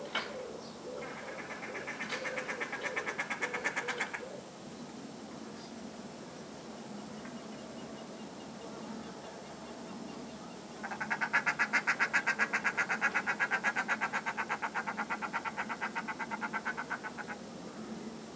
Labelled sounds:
Common Shelduck (Tadorna tadorna)
- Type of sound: call, flight call
- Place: Knott End-on-Sea, Fylde, Lancashire, England, United Kingdom
- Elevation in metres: 0
- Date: 2017-06-19 08:00